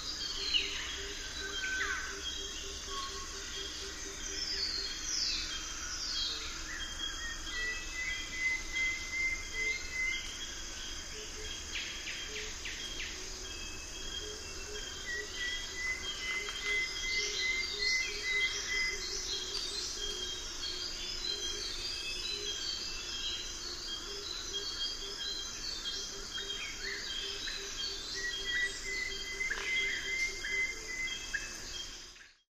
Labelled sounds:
Yellow Longbill (Macrosphenus flavicans)